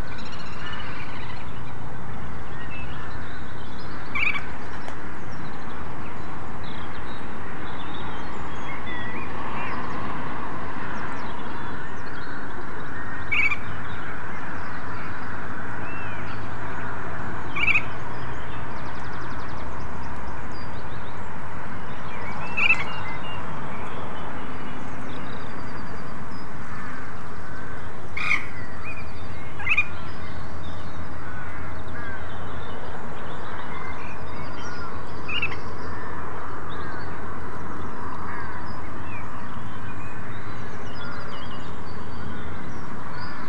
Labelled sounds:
Little Grebe (Tachybaptus ruficollis)
- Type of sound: call